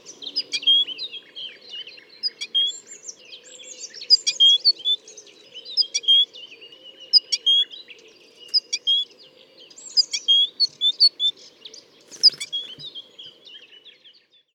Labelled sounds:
Great Tit (Parus major)
- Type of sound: song
- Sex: male
- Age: adult
- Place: near Marigny-le-Cahouët, Côte-d'Or, Bourgogne-Franche-Comté, France
- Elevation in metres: 360
- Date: 2020-04-20 08:28